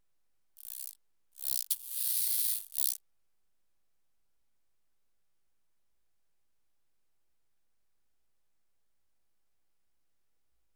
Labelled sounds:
Arcyptera fusca
- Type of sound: calling song